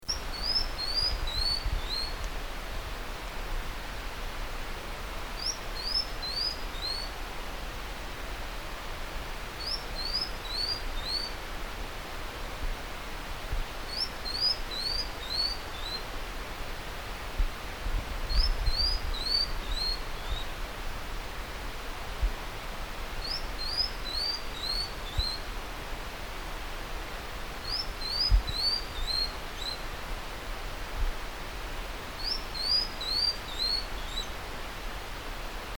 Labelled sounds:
Dusky Leaftosser (Sclerurus obscurior)
- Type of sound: song
- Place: Sachatamia lodge, Pichincha, Ecuador
- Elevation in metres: 1650
- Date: 2003-02-14 8:00